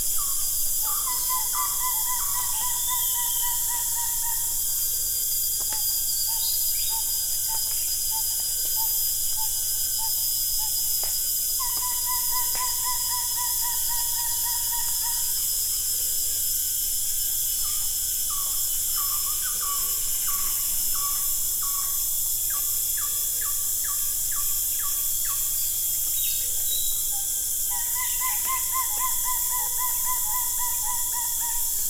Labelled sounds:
Diard's Trogon (Harpactes diardii)
- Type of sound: call
- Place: Jalan Mungkom, Brunei
- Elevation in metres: 20
- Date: 2019-03-27 09:00